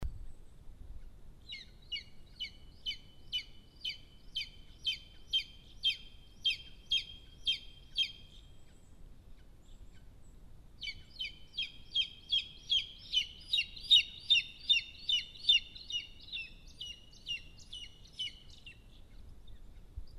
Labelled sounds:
Lesser Spotted Eagle (Clanga pomarina)
- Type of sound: begging call, call
- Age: adult, juvenile, nestling
- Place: Câmpulung Moldovenesc, Municipiul Câmpulung Moldovenesc, Județul Suceava, Romania
- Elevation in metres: 1000
- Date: 2017-08-08 13:00
- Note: The chicken asks for food from the nest and the adult brings it food